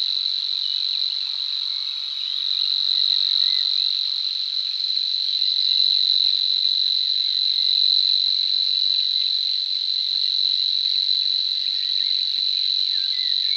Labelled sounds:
Savi's Warbler (Locustella luscinioides)
- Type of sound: song